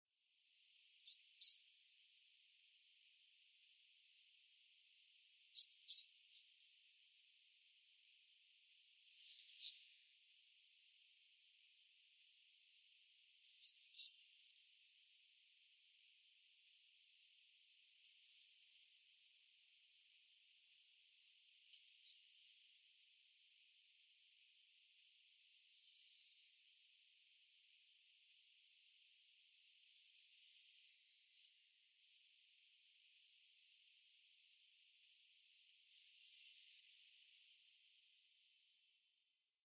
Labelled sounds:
Great Tit (Parus major)
- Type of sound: call